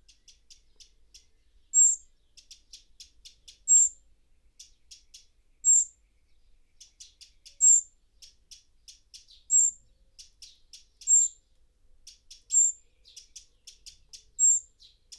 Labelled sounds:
Eurasian Wren (Troglodytes troglodytes)
- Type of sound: call